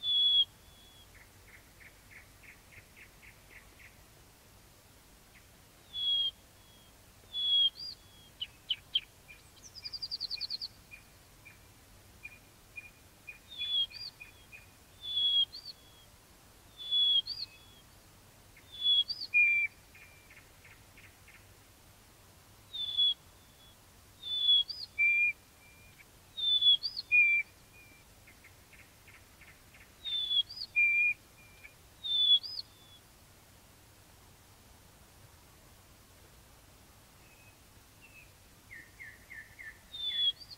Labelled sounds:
Blyth's Reed Warbler (Acrocephalus dumetorum)